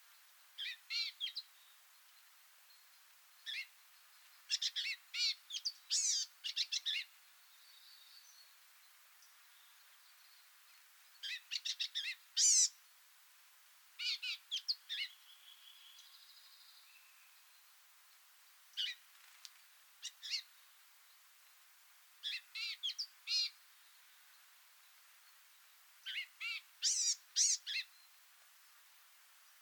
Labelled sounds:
Blue-grey Gnatcatcher (Polioptila caerulea)
- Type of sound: song